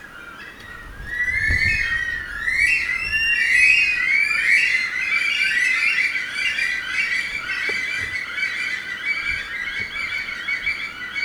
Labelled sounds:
Bush Stone-curlew (Burhinus grallarius)